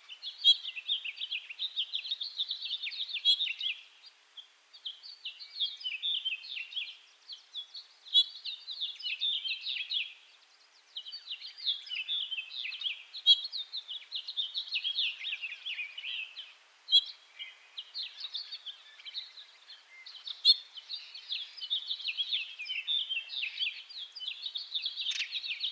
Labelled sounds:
Hooded Oriole (Icterus cucullatus)
- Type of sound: call